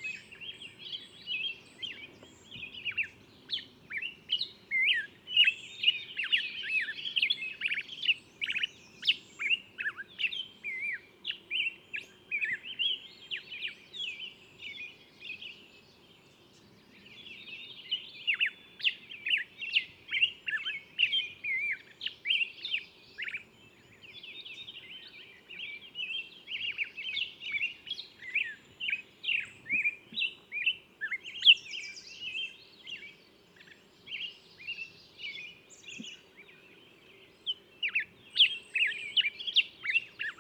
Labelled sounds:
Black-headed Grosbeak (Pheucticus melanocephalus)
- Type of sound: song